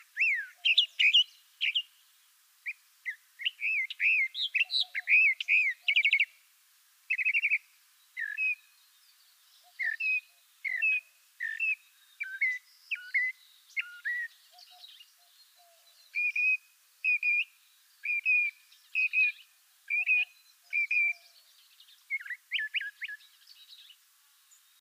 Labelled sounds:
Northern Mockingbird (Mimus polyglottos)
- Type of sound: song